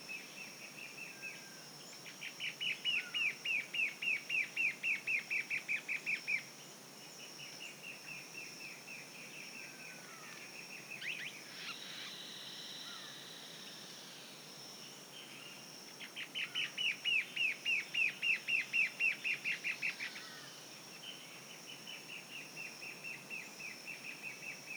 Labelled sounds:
Silvery-flanked Antwren (Myrmotherula luctuosa)